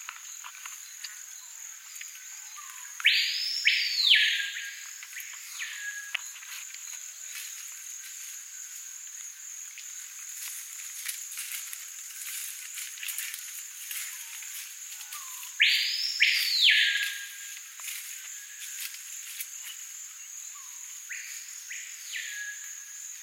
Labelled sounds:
Screaming Piha (Lipaugus vociferans)
- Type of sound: call
- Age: adult
- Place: Upper Takutu-Upper Essequibo, Guyana
- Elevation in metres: 90
- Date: 2020-01-26 09:00
- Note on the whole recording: Calls from single individual in high canopy overhead, with 1 or more individuals calling in the distance